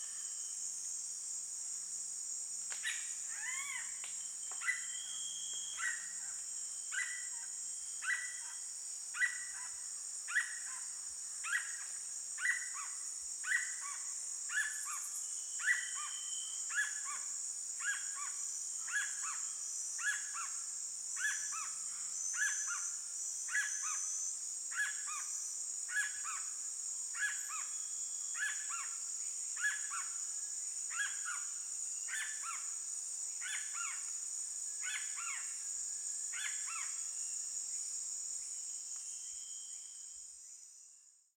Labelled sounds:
Black-bellied Cuckoo (Piaya melanogaster)
- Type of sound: song